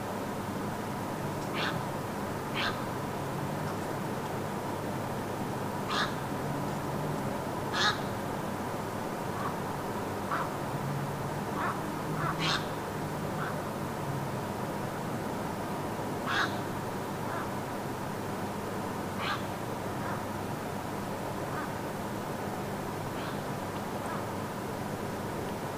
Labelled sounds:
Little Egret (Egretta garzetta)
- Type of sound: nocturnal flight call
- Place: Montpellier, Hérault, Occitanie, France
- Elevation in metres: 40
- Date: 2021-05-05 00:01
- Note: Identity to be confirmed. Egretta garzetta ?